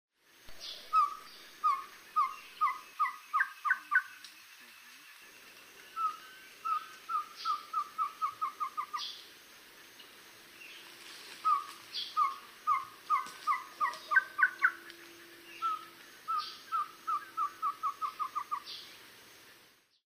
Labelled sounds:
Blackish-grey Antshrike (Thamnophilus nigrocinereus)
- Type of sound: song
- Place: Matraca trail, Inirida, Guainia, Colombia
- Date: 2021-11-21 10:00